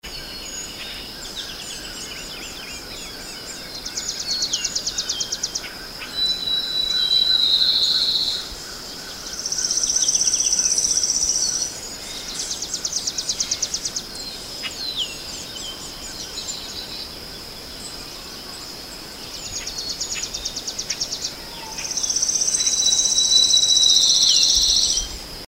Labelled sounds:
Chipping Sparrow (Spizella passerina)
- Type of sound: song
- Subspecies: passerina
- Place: Ninemile Cross Rd, Roane co, Tennessee, United States
- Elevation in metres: 200
- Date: 2011-06-18